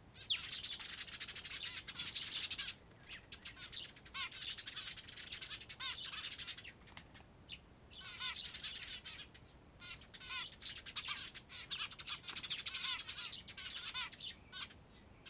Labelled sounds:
Eurasian Tree Sparrow (Passer montanus)